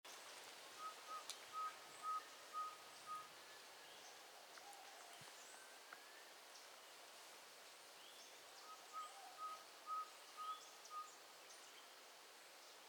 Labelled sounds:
Subtropical Pygmy Owl (Glaucidium parkeri)
- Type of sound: song
- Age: adult
- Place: Sadiri Lodge, Bolivia
- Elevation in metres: 900
- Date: 2023-11-06 08:11
- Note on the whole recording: not seen; after playback of various taxa; before playback, it was also doing longer series than the usual three-note series we have been hearing from other birds; it seems that other things than playback can stir them up; this is assuming that it is Subtropical that is doing this, which is born out by circumstantial evidence in several ways; interval shortened at 0:39, 0:48, 0:55, 1:06 (long series), 2:38 (seem to be two birds now), 3:02 (the closer bird singing longer songs has gone quiet, the 3-note distant bird still going), 3:23 (original, closer bird that became re-stimulated by playback, and worked from 3-note through 4-note to 5-note calls); [all playback was of non-local dialects--we weren't well prepared for this project]; recording varies from D to B; at 6:02, now up to 6-notes; at 6:59 (seemed to be the second bird, two 3-note songs; never did see them; loudest 5:14 to 6:40; cleanest and most typical after 3:45